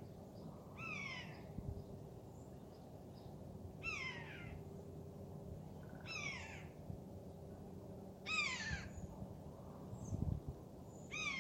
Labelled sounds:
Eurasian Jay (Garrulus glandarius)